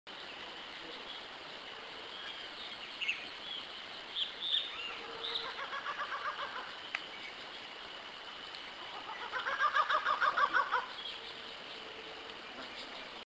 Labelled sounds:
Laughing Falcon (Herpetotheres cachinnans)
- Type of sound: flight call
- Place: Eldorado, Mato Grosso do Sul state, Brazil
- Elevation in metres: 340
- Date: 2007-10-11 07:15